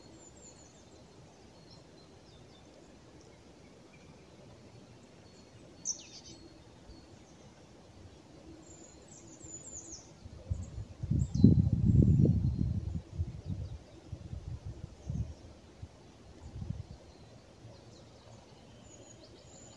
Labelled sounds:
Eurasian Treecreeper (Certhia familiaris)